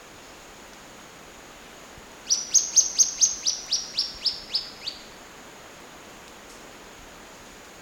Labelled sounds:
Plain Xenops (Xenops minutus)
- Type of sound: song
- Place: Iwokrama River Lodge, Guyana
- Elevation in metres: 70
- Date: 2016-06-22 09:30